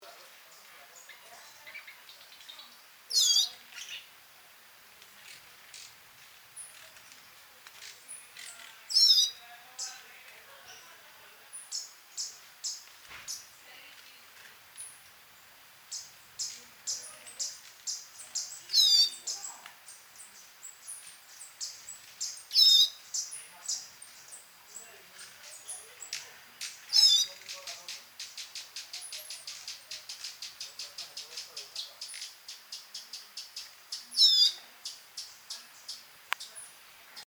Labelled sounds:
Bay-headed Tanager (Tangara gyrola)
- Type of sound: call
- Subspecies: toddi
- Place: RNA El Dorado, Sierra de Santa Marta, Magdalena, Colombia
- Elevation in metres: 2000
- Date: 2019-10-20 13:30
- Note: About 6m away in cloud forest